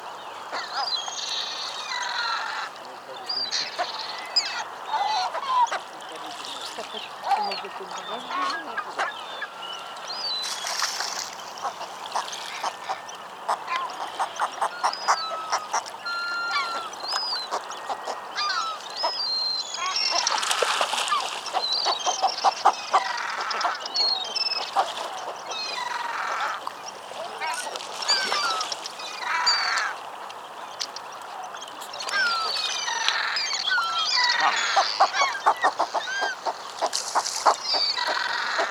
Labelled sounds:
Glaucous Gull (Larus hyperboreus)
- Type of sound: call, flight call, song
- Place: Grundarfjörður, Iceland
- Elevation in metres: 0
- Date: 2018-07-17 22:00